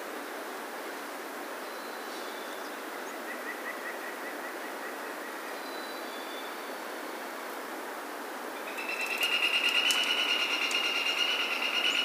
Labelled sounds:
Northern Flicker (Colaptes auratus)